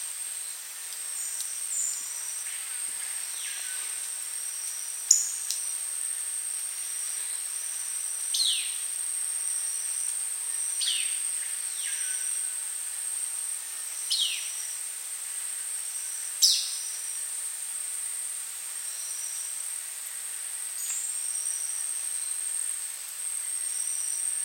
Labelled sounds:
Golden-headed Manakin (Ceratopipra erythrocephala)